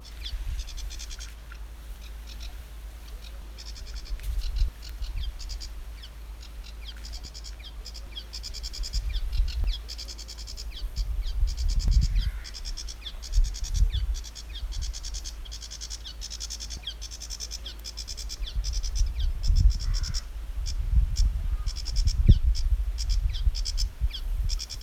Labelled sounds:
Sedge Warbler (Acrocephalus schoenobaenus)
- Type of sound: song
- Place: Trevaylor Caravan Park (near Saint Just), Cornwall, England, United Kingdom
- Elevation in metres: 110
- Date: 2023-07-10 09:00